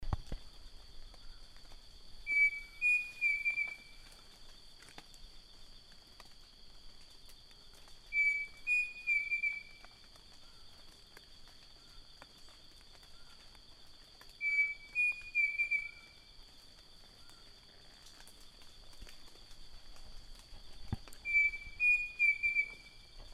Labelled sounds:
Pavonine Cuckoo (Dromococcyx pavoninus)
- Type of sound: song
- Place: Reinita Cielo Azul ProAves Reserve, Santander, Colombia
- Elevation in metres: 1400
- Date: 2013-02-01 08:30